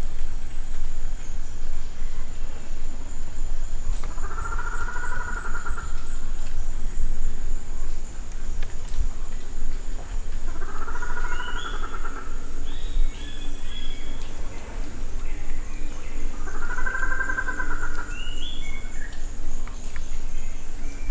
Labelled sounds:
Germain's Peacock-Pheasant (Polyplectron germaini)
- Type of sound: call